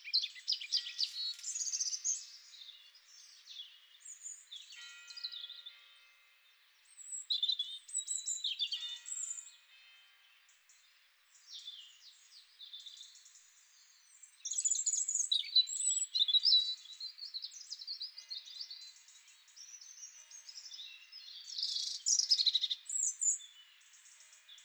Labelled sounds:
European Robin (Erithacus rubecula)